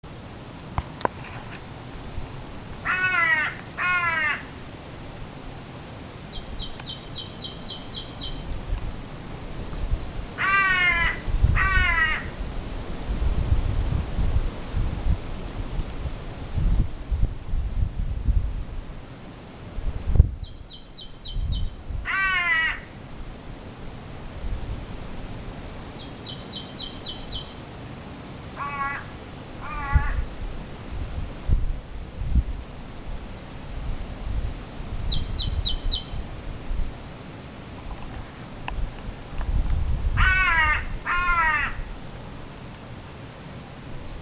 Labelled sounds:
Carrion Crow (Corvus corone)
- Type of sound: call
- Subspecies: orientalis
- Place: Zhualy District, Jambyl Province, Kazakhstan
- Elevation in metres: 2100
- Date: 2014-05-14 12:00